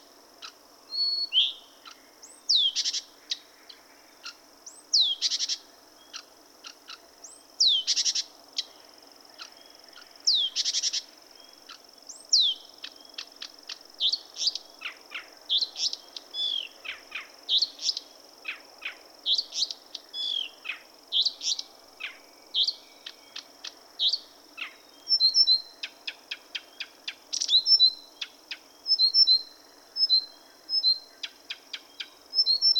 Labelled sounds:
Blyth's Reed Warbler (Acrocephalus dumetorum)